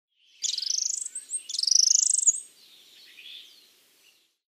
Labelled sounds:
Black Saw-wing (Psalidoprocne pristoptera)
- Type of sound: call
- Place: Kirstenbosch Botanical Garden, Cape Town, Western Cape, South Africa
- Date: 2017-10-02 08:00
- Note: Calls of two interacting birds in flight